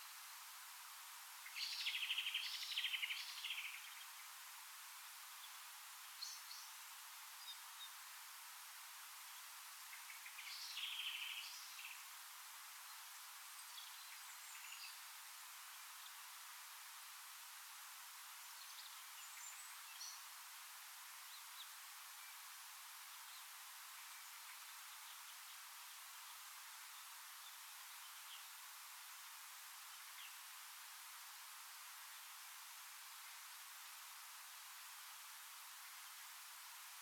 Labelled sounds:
Common Blackbird (Turdus merula)